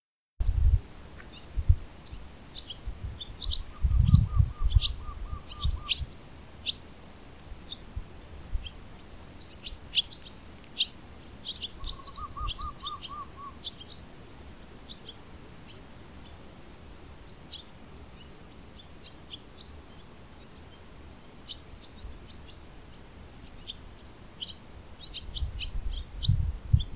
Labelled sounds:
Barn Swallow (Hirundo rustica)
- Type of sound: call
- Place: Ban Luang Resort, Doi Ang Khang, Chang Wat Chiang Mai, Thailand
- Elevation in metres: 1500
- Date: 2020-12-31 14:00